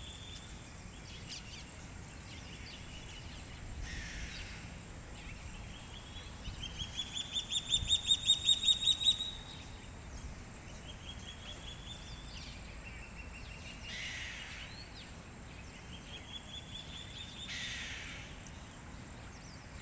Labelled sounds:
Gabar Goshawk (Micronisus gabar)
- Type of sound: call